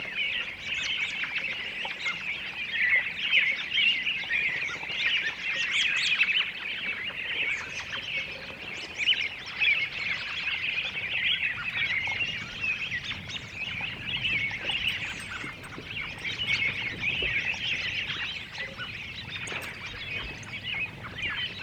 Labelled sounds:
American Robin (Turdus migratorius)
- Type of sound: call, song
- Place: Jackson Lake State Park, Colorado, United States
- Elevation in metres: 1400
- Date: 2017-04-01 11:22
- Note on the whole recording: About 75 AMRO were gathered in Russian Olive Trees singing away. About 58 seconds in they started taking flight away from the location